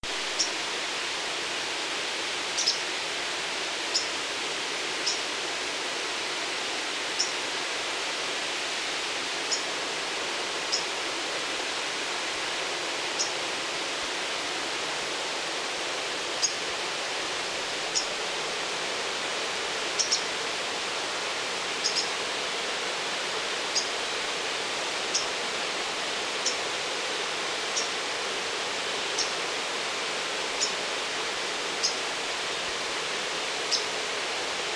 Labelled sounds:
Rufous-breasted Leaftosser (Sclerurus scansor)
- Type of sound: call
- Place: Ilhabela, São Paulo, Brazil
- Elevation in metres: 190
- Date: 2013-12-16 07:30